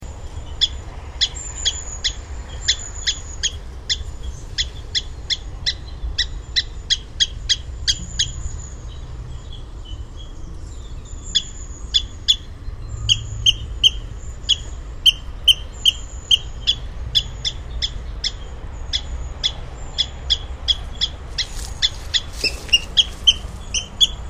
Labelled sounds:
Water Rail (Rallus aquaticus)
- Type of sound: song
- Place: Iseo, Provincia di Brescia, Lombardia, Italy
- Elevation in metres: 190
- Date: 2016-02-22 11:45